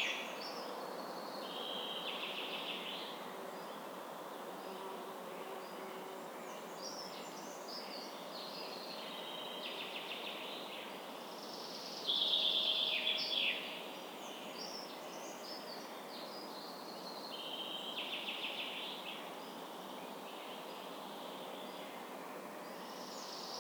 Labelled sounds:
Common Chaffinch (Fringilla coelebs)